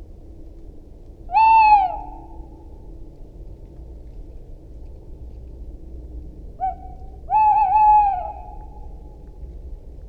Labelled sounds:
Tawny Owl (Strix aluco)
- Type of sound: song